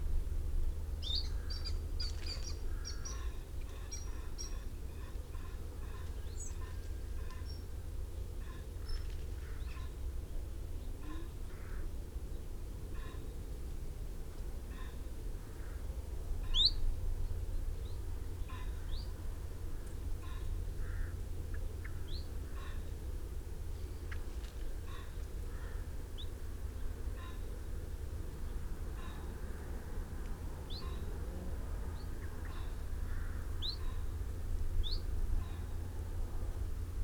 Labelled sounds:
Common Chiffchaff (Phylloscopus collybita)
- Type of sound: call